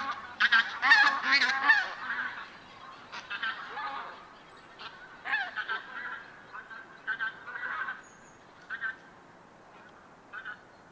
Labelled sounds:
Tundra Bean Goose (Anser serrirostris)
- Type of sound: flight call